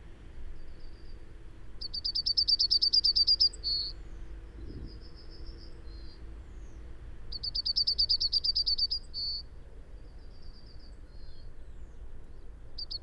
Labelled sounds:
Yellowhammer (Emberiza citrinella)
- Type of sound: song